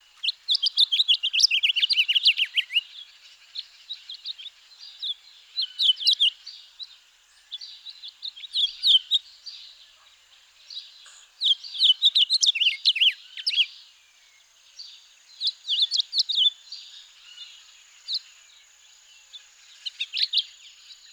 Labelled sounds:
House Finch (Haemorhous mexicanus)
- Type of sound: song
- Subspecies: roseipectus
- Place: Oaxaca, San Augustin Etla, terreno de Golf, Mexico
- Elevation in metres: 1700
- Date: 2020-04-04 08:00